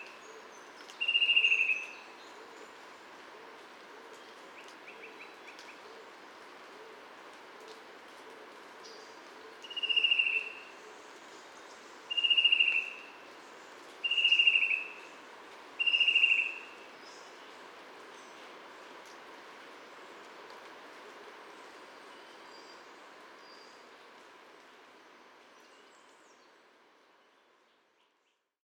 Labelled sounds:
Chestnut-breasted Cuckoo (Cacomantis castaneiventris)
- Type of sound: song